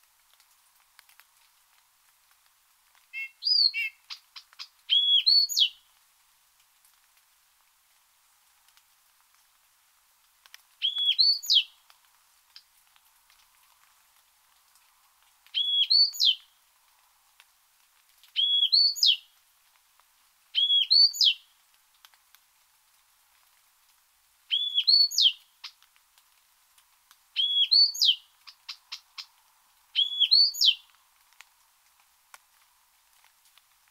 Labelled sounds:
Blyth's Reed Warbler (Acrocephalus dumetorum)